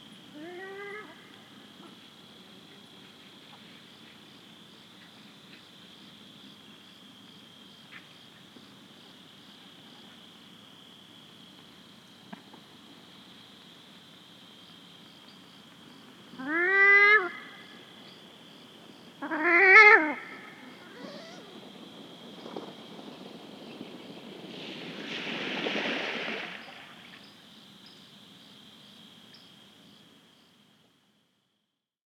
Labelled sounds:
Maned Duck (Chenonetta jubata)
- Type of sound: call